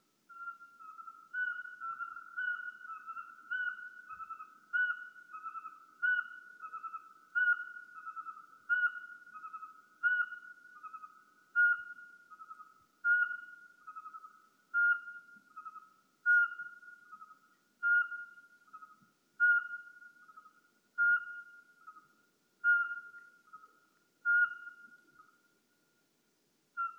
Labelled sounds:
Eurasian Pygmy Owl (Glaucidium passerinum)
- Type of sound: song
- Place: Bäcksjön, Umeå, Västerbottens län, Sweden
- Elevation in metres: 70
- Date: 2018-08-15 21:30